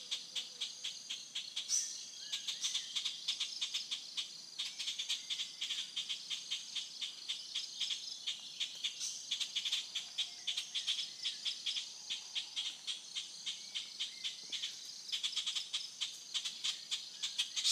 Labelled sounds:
Ochraceous Bulbul (Alophoixus ochraceus)